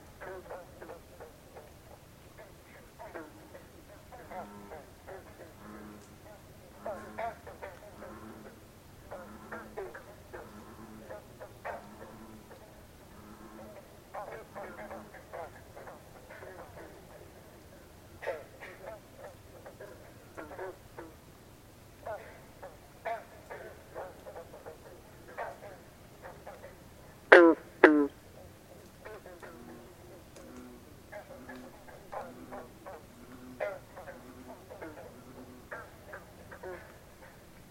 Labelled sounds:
Bronze Frog (Aquarana clamitans)
- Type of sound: advertisement call